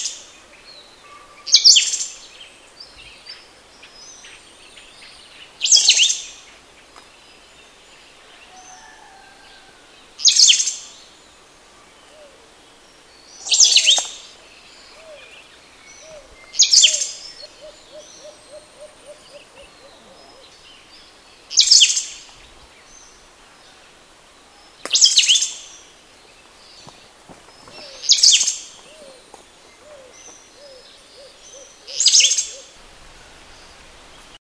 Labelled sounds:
Buff-banded Thicketbird (Cincloramphus bivittatus)